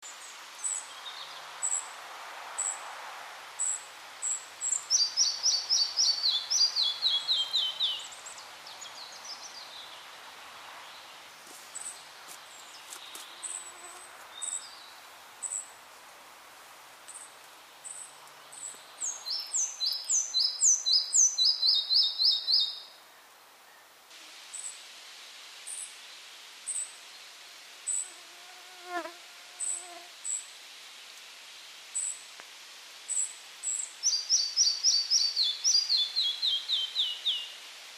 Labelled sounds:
Red-breasted Flycatcher (Ficedula parva)
- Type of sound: song
- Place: Vendelsjön, Uppland, Sweden
- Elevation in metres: 100
- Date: 2010-06-06 12:00